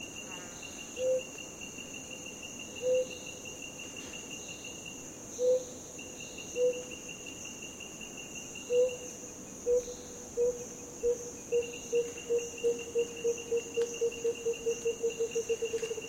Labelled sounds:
Blue-headed Wood Dove (Turtur brehmeri)
- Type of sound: song
- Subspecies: infelix
- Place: Parc National du Banco, Ivory Coast
- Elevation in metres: 30
- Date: 2016-07-01 08:30